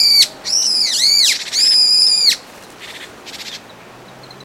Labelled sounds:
Brown-eared Bulbul (Hypsipetes amaurotis)
- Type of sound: call
- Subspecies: amaurotis
- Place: Jeolmul Natural Recreation Forest, Jeju-do, South Korea
- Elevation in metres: 550
- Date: 2016-08-29 07:30